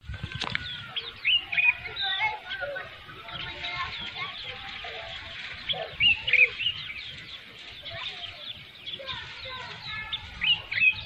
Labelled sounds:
Dark-capped Bulbul (Pycnonotus tricolor)
- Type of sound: song
- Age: adult
- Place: Mandegee farm, oloitoktok, Kenya
- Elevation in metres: 1500
- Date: 2020-11-07 16:16
- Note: pale white-eye heard in the recording